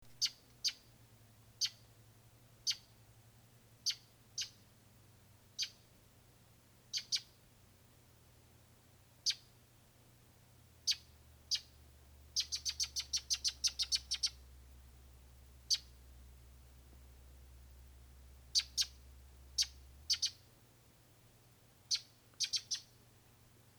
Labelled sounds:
Northern Mockingbird (Mimus polyglottos)
- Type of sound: alarm call
- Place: Ajo Regional Park, Pima County, Arizona, United States
- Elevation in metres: 440
- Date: 2015-11-08 17:55
- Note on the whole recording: Almost dark. Habitat: dry riparian mesquite